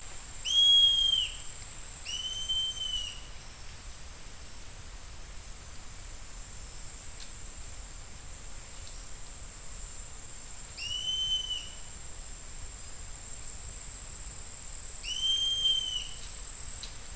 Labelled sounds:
Rusty-margined Flycatcher (Myiozetetes cayanensis)